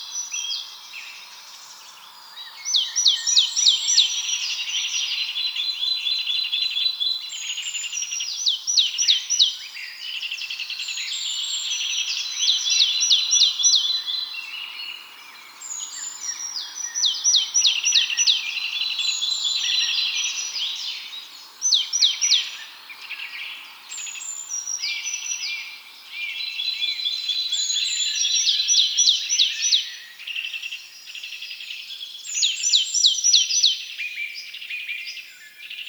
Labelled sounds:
Marsh Tit (Poecile palustris)
- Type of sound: song